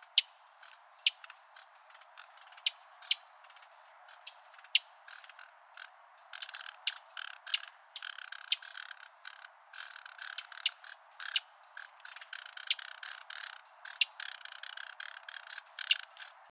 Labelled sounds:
Sooty Fox Sparrow (Passerella unalaschcensis)
- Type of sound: call